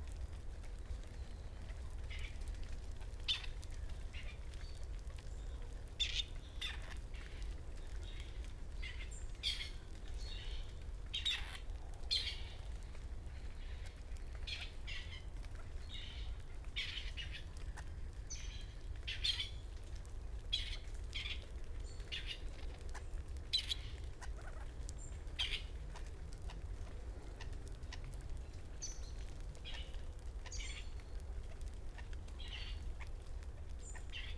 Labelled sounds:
Grey Partridge (Perdix perdix)
- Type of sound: call